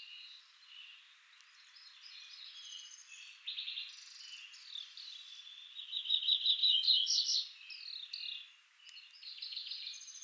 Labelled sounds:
Audubon's Warbler (Setophaga auduboni)
- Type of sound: song